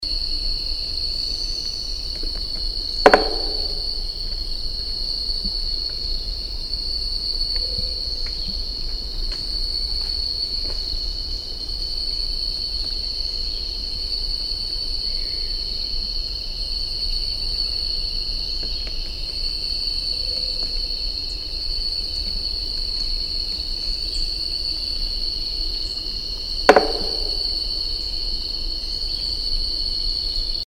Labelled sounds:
Pale-billed Woodpecker (Campephilus guatemalensis)
- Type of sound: drumming
- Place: Puntarenas, Costa Rica
- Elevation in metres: 1400
- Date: 2013-05-26 17:00
- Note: high in dead tree